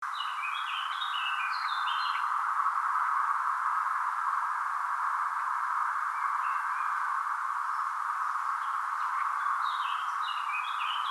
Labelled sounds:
Eurasian Blackcap (Sylvia atricapilla)
- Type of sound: song
- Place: Augsburg, Hugenotten Weg -7brusta.nihol, Germany
- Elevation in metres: 500
- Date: 2016-07-21 05:00
- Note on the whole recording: part2of3--1423_057 -- in mixed forest -- sound was trapped ...(habi IV) ...part 1 is: XC337009 -- part 3 is: XC337012